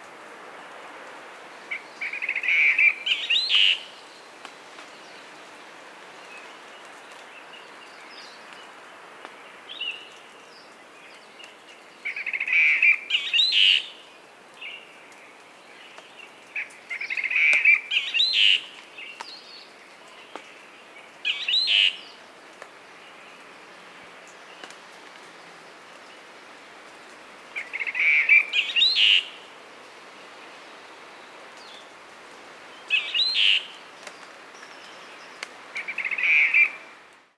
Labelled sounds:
Reunion Bulbul (Hypsipetes borbonicus)
- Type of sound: song